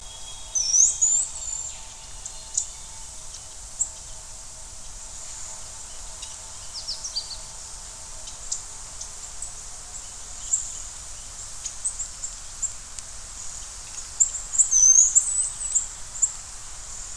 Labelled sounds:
Spot-crowned Woodcreeper (Lepidocolaptes affinis)
- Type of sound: song
- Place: Ocosingo road, Chiapas, Mexico
- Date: 2003-04-13 07:00
- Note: ID certainty 100%. (Archiv. tape 166 side A track 46 seq. A)